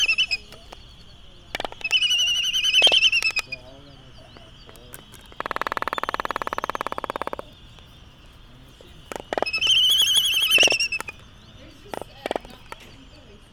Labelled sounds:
Laysan Albatross (Phoebastria immutabilis)
- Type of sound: call
- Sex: female, male
- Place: Sand Island, Midway Atoll, United States
- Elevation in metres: 10
- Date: 2012-03-16 18:35
- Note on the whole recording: Laysan albatross soundscape ... not filtered ... pair of open lavalier mics ... pair dancing ... voices ... doors opening ...windblast ... traffic ... join in at 2:50 when an incoming bird crashes into a juvenile